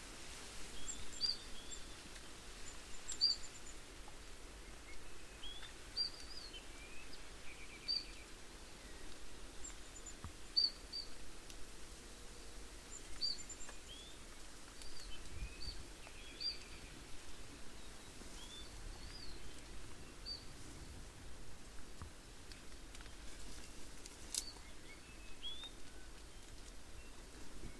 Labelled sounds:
Dusky Crimsonwing (Cryptospiza jacksoni)
- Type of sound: call
- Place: Bufumbira (near Bwanjebe), Wilaya ya Kisoro, Mkoa wa Magharibi, Uganda
- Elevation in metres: 2700
- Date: 2005-11-22 13:30
- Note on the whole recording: No modification. Along the trail on Mt. Sabinyo, no exact coordinates. The faint tsip calls belong to this species, the stronger calls are unknown to me. Possibly the djt-djt calls at about 41 seconds also belong to Cryptospiza jacksoni